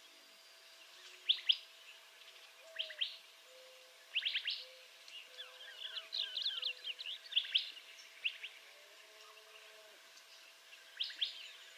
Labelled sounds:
Curve-billed Thrasher (Toxostoma curvirostre)
- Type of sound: call